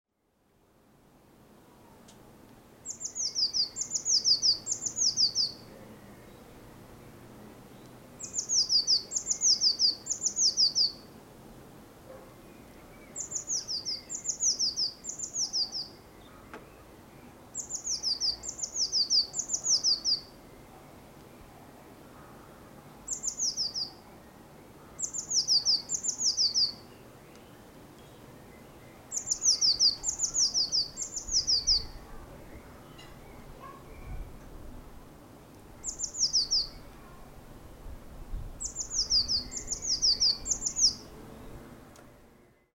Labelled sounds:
Eurasian Blue Tit (Cyanistes caeruleus)
- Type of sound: song
- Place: Wipstrik, Zwolle, Overijssel, Netherlands
- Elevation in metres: 0
- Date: 2014-04-19 17:30